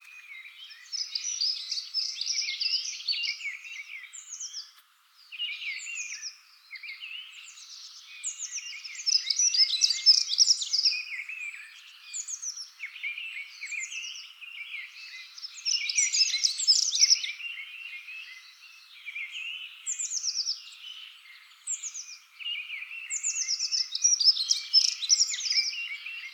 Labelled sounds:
Dunnock (Prunella modularis)
- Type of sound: song
- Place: Siebentischwald, Augsburg, Bavarian Swabia, Bavaria, Germany
- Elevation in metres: 500
- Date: 2012-03-14